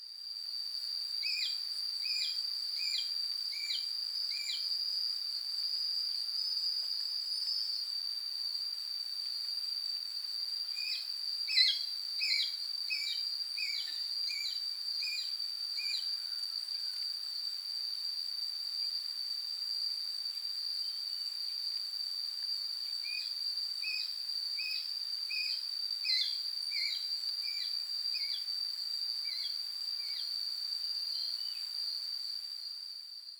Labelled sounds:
Shikra (Accipiter badius)
- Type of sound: call
- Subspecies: poliopsis
- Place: Phou Phanang, Vientiane Prefecture, Laos
- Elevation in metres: 260
- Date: 2021-06-23 07:45